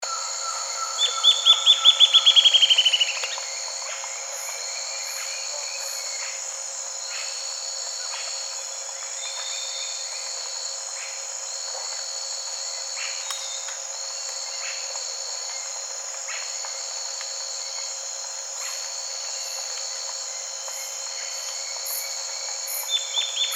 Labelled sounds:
Inambari Woodcreeper (Lepidocolaptes fatimalimae)
- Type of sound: song
- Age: adult
- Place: Careiro, Amazonas, Brazil
- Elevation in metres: 20
- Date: 2020-07-10 06:30